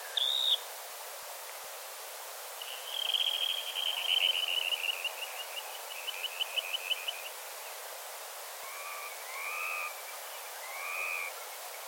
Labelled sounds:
Dunlin (Calidris alpina)
- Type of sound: call, song
- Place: Tongue, Highland, United Kingdom
- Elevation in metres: 0
- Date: 2016-05-08 16:00